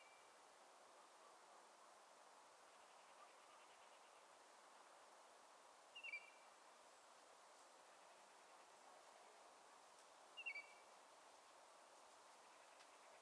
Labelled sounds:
Little Grebe (Tachybaptus ruficollis)
- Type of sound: call